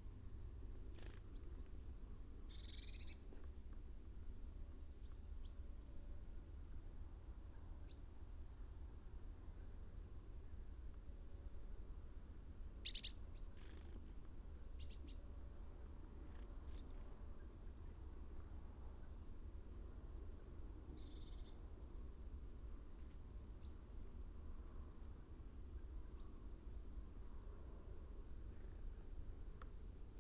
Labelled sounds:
Eurasian Blue Tit (Cyanistes caeruleus)
- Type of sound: call